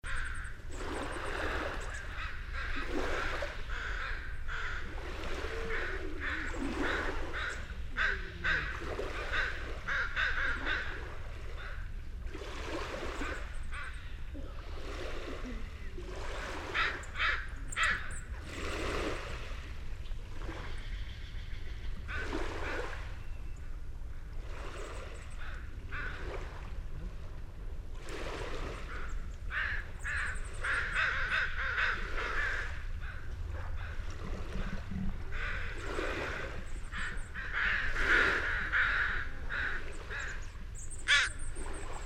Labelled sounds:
American Crow (Corvus brachyrhynchos)
- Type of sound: call
- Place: Beddis Beach, Saltspring Island, BC, Canada
- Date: 2013-02-09 12:52